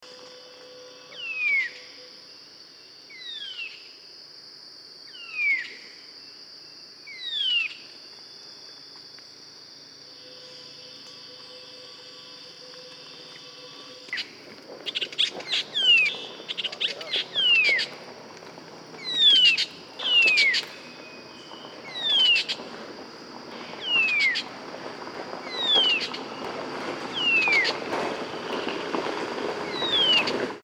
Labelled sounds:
Black-bellied Cuckooshrike (Edolisoma montanum)
- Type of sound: call
- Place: Arfak Mountains, Vogelkop, Papua, Indonesia
- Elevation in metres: 1400
- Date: 2014-12-26 07:58